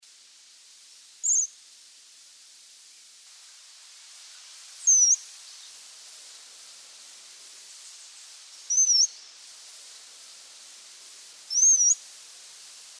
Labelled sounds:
Crested Becard (Pachyramphus validus)
- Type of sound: call
- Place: Serra da Cantareira, Mairiporã, São Paulo, Brazil
- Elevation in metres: 950
- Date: 1999-10-10 17:01